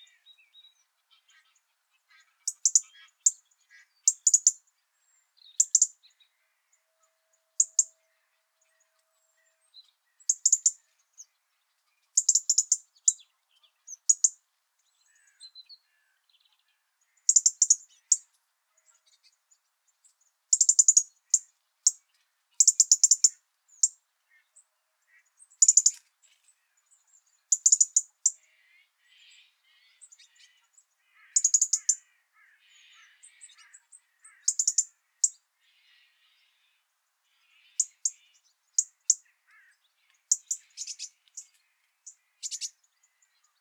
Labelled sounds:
European Robin (Erithacus rubecula)
- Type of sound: call